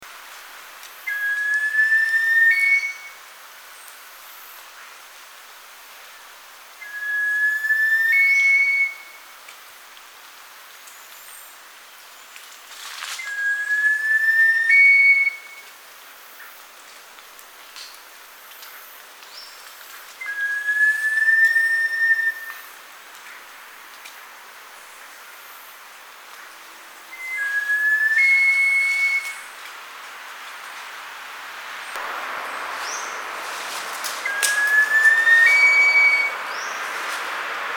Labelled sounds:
Green-backed Kingfisher (Actenoides monachus)
- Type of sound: song
- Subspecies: capucinus
- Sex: male
- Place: Bantimurung - Bulusaraung National Park, Maros, South Sulawesi, Indonesia
- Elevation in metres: 240
- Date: 2017-08-02 10:15